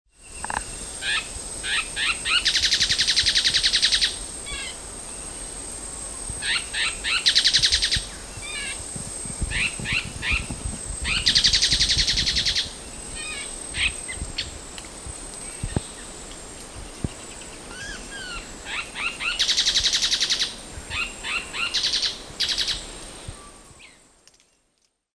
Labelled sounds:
Cinereous Antshrike (Thamnomanes caesius)
- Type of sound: call
- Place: Cristalino Jungle Lodge, Mato Grosso, Brazil
- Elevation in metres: 260
- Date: 2006-06-26
- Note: Typical vocalization given in mixed flock